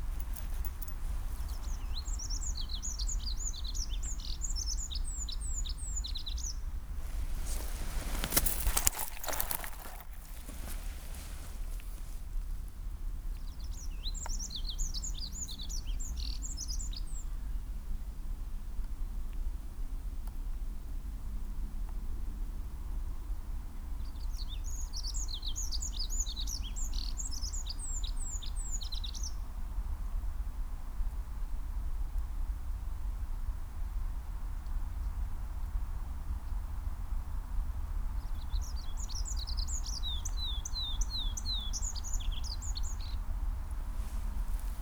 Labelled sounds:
Olive-backed Pipit (Anthus hodgsoni)
- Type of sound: song